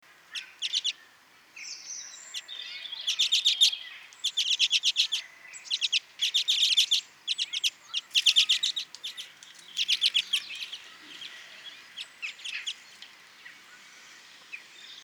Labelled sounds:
Common Redpoll (Acanthis flammea)
- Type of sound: call
- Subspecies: flammea
- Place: Rozenbroeken, Gent, Oost-Vlaanderen, Belgium
- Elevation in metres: 10
- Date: 2018-03-02